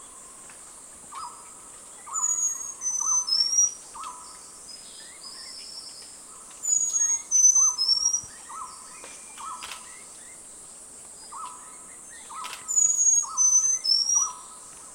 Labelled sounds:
Small Niltava (Niltava macgrigoriae)
- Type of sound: song
- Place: KM38 Roadside, Doi Inthanon National Park, Thailand
- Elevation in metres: 1700
- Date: 2014-03-04 10:00